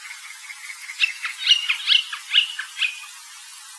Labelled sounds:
Gilded Flicker (Colaptes chrysoides)
- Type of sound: call, song
- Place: Tucson, Pima County, Arizona, United States
- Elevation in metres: 800
- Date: 2017-08-09 17:30
- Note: 100 degrees, few cumulus clouds. Desert vegetation includes saguaros, prickly pear, cholla, velvet mesquite, palo verde trees, jojoba, whitethorn acacia in bloom, chaparral in bloom, desert senna in bloom, ocotillo leafed out, but developing "fall" colors (they are drought-deciduous, and it hasn't rained for several days). Not sure if this is classified as a song or a call